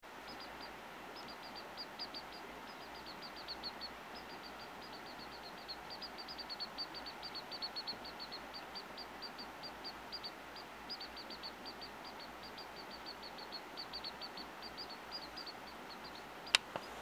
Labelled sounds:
Iraq Babbler (Argya altirostris)
- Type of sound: alarm call
- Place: Tajaro River, West of Qaragol, Sulaymaniyah Governorate, Iraq
- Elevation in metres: 550
- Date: 2017-01-07 11:30
- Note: Appeared to be an alarm call, as bird appeared at top of reed and vocalized upon seeing me. Not the typical downward bubbling sound of an Iraq Babbler